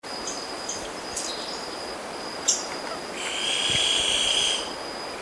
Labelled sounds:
Golden-olive Woodpecker (Colaptes rubiginosus)
- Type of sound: song
- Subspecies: tucumanus
- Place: Calilegua National Park, Jujuy, Argentina
- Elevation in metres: 1700
- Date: 2009-03-13
- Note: Not sure of the single notes in the foreground if they are from this species or not